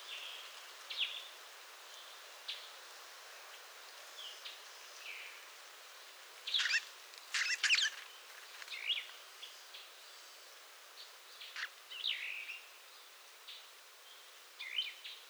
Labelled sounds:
Hepatic Tanager (Piranga hepatica)
- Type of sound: call